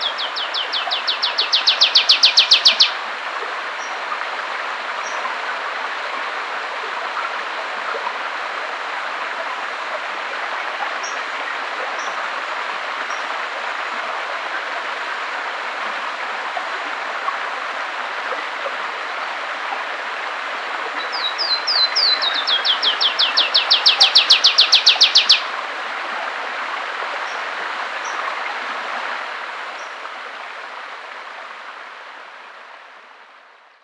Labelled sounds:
Buff-rumped Warbler (Myiothlypis fulvicauda)
- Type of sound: song